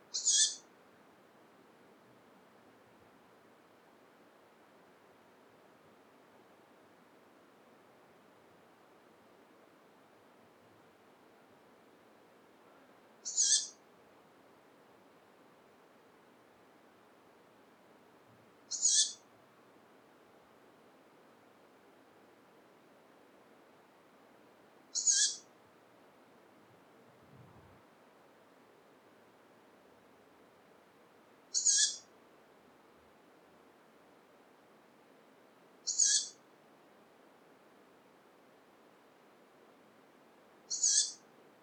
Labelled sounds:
Tawny Owl (Strix aluco)
- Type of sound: begging call